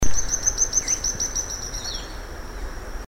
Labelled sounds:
Crested Spinetail (Cranioleuca subcristata)
- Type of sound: song
- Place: Vereda Guanata, Zetaquirá, Boyacá, Colombia
- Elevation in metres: 1500
- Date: 2017-03-31 16:57